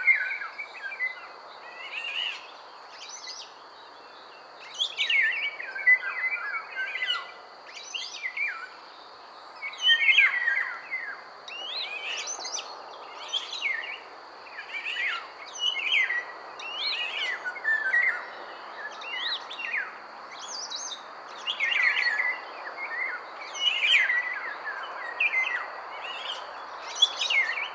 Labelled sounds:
Eurasian Golden Oriole (Oriolus oriolus)